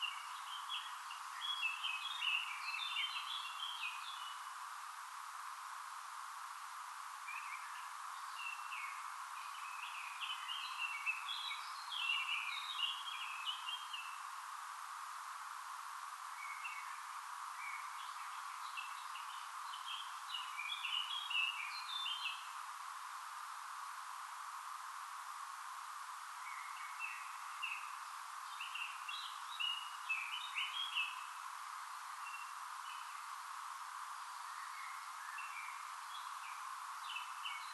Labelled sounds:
Eurasian Blackcap (Sylvia atricapilla)
- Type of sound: song